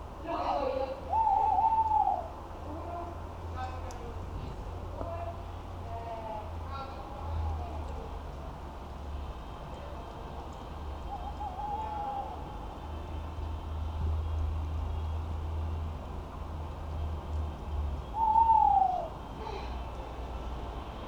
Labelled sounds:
Tawny Owl (Strix aluco)
- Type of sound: song